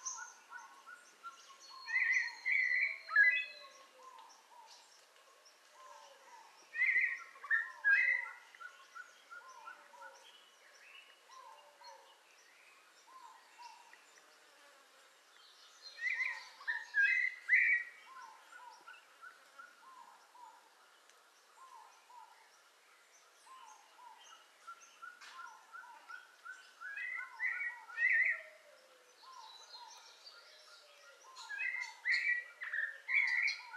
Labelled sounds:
Rufous-backed Thrush (Turdus rufopalliatus)
- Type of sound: song